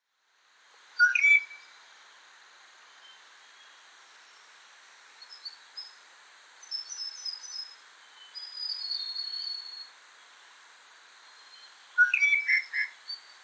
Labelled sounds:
Grey Treepie (Dendrocitta formosae)
- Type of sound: call
- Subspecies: himalayana
- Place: Phou Sam Soum (east), Xiangkhouang, Laos
- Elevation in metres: 1500
- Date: 2022-04-09 07:30